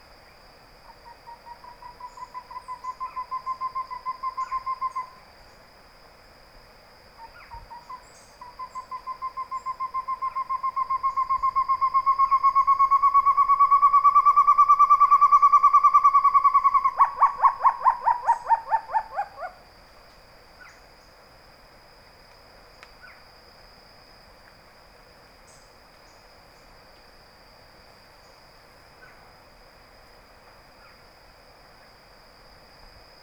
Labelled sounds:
Short-tailed Antthrush (Chamaeza campanisona)
- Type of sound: song